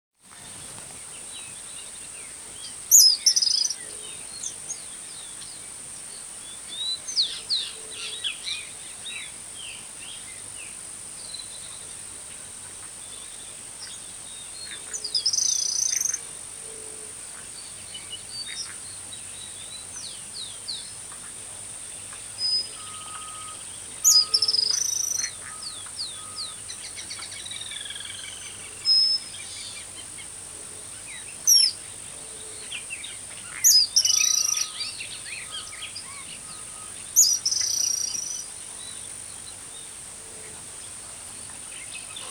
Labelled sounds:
Straneck's Tyrannulet (Serpophaga griseicapilla)
- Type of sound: call, song
- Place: Estrada do Cotovelo, Pelotas, Rio Grande do Sul, Brazil
- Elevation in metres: 0
- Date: 2018-10-15 10:57